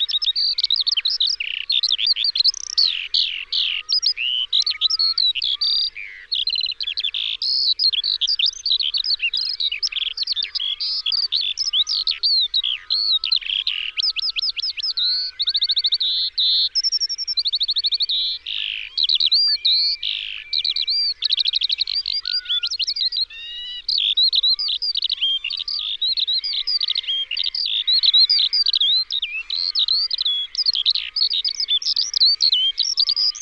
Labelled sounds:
Eurasian Skylark (Alauda arvensis)
- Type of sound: song